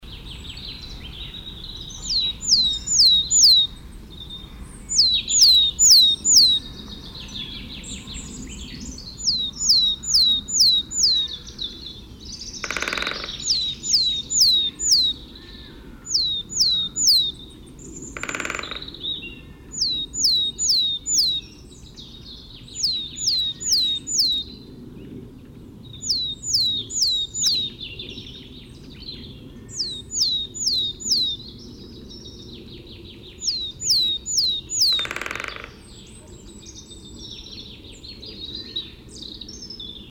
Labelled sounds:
Willow Tit (Poecile montanus)
- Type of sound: drumming, song
- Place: Haaksbergen, Haaksbergen, Overijssel, Netherlands
- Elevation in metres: 30
- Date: 2019-03-19 10:07